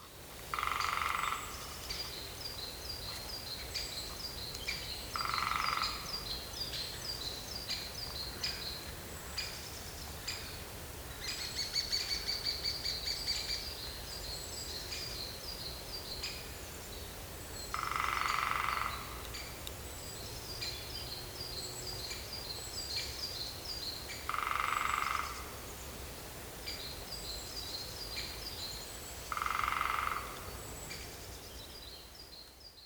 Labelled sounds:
Lesser Spotted Woodpecker (Dryobates minor)
- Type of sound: call, drumming
- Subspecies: hortorum
- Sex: male
- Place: Bois de Ban, Péron, Ain, France
- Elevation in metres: 480
- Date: 2014-03-20 11:00
- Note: Drumming regularly, calling once; part of the same recording as XC170655 (Middle Spotted Woodpecker). The "kik" calls throughout are of Great Spotted Woodpecker